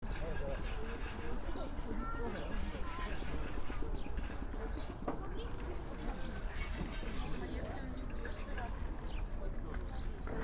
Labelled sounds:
Andean Condor (Vultur gryphus)
- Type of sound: song
- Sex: male
- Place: Moscow Zoo, Russian Federation
- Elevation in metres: 140
- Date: 2019-04-20 11:00
- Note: 1-6 sec. This is the voice of a male who calls the female. Aviary of the Moscow Zoo